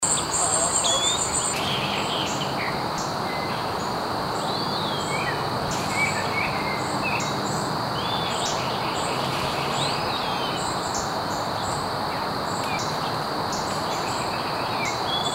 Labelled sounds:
Eastern Wood Pewee (Contopus virens)
- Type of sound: call, song
- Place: Knoxville, Tennessee, United States
- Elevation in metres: 300
- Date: 2012-09-19 08:30